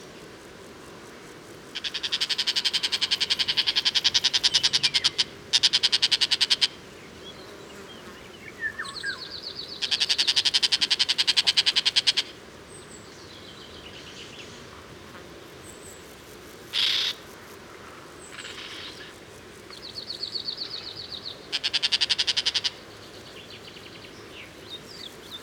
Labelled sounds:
Woodchat Shrike (Lanius senator)
- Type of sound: alarm call
- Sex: female, male
- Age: adult
- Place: Arrondissement de Montbard (near Juilly), Côte-d'Or, Bourgogne-Franche-Comté, France
- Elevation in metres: 300
- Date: 2022-07-04 09:00